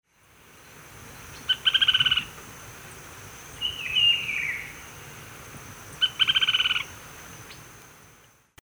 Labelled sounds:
Dark-breasted Spinetail (Synallaxis albigularis)
- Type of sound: song
- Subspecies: albigularis
- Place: Morona-Santiago: Limón-Santa Susana de Chiviaza road, Ecuador
- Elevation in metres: 1450
- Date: 1997-03-15 12:10